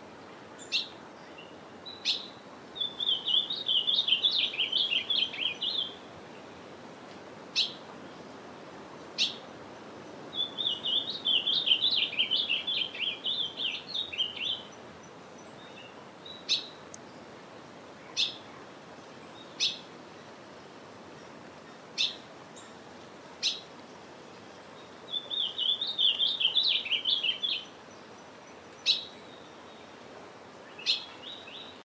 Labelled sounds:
Ultramarine Grosbeak (Cyanoloxia brissonii)